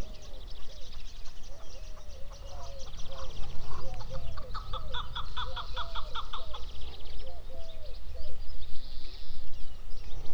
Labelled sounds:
Chukar Partridge (Alectoris chukar)
- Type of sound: call, song
- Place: Peyia, Paphos, Cyprus
- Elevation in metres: 10
- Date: 2024-04-05 17:30